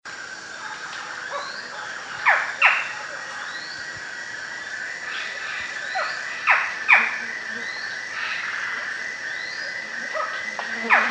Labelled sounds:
Barred Forest Falcon (Micrastur ruficollis)
- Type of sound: song
- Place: Rio Tapajós, Apuí, Amazonas, Brazil
- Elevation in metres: 107
- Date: 2008-03-12 8:20